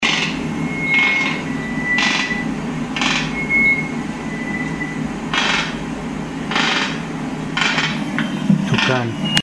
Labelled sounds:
Black-billed Mountain Toucan (Andigena nigrirostris)
- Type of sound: call
- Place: Reserva Natural Mesenia - Paramillo, Colombia
- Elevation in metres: 2100
- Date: 2012-02-14 06:13